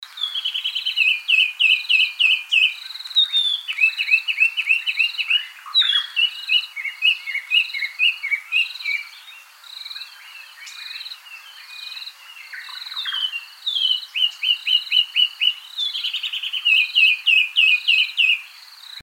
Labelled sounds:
Bearded Scrub Robin (Cercotrichas quadrivirgata)
- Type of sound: song
- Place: Marloth Park, Mpumalanga, South Africa
- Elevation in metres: 240
- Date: 2018-11-18 05:30